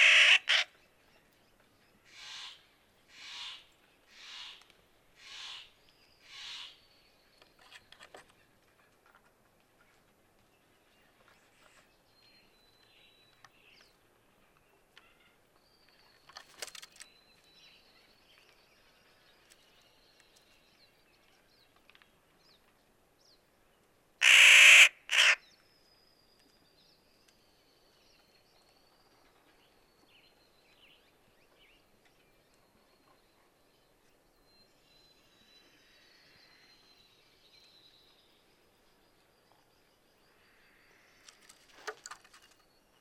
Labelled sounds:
Clark's Nutcracker (Nucifraga columbiana)
- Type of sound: call